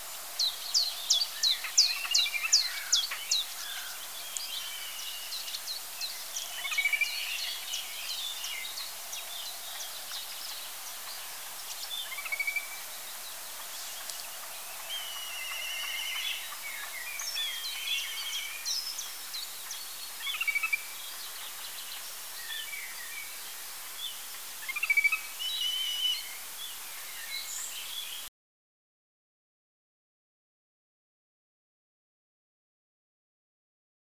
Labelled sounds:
Black Kite (Milvus migrans)
- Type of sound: call